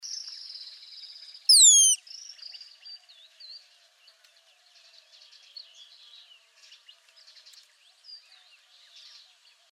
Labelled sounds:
Rose-throated Becard (Pachyramphus aglaiae)
- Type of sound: call
- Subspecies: albiventris
- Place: Presa Chiculi, Rio Yaqui, Sonora, Mexico
- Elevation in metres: 40
- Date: 2018-07-18 09:18
- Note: one call and it took off